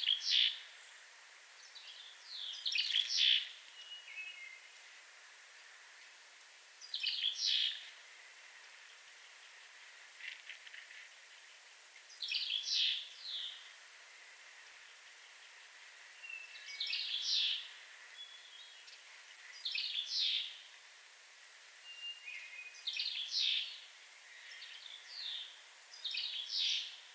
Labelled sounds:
Mexican Chickadee (Poecile sclateri)